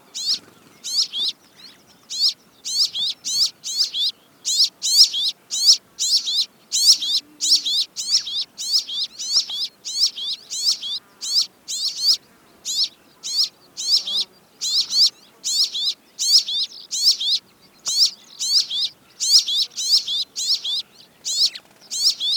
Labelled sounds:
Rock Sparrow (Petronia petronia)
- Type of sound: song